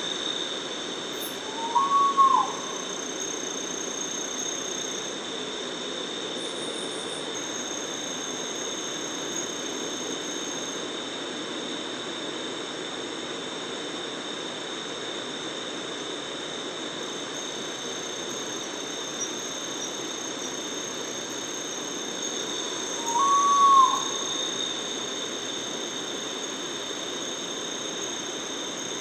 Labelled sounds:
Spot-bellied Eagle-Owl (Bubo nipalensis)
- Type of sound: call